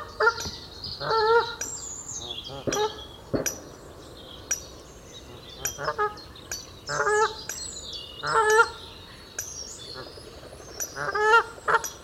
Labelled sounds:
Eurasian Coot (Fulica atra)